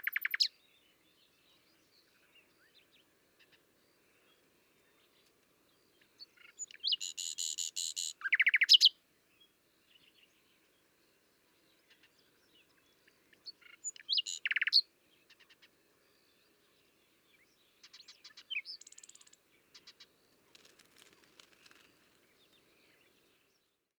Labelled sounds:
Common Nightingale (Luscinia megarhynchos)
- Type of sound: song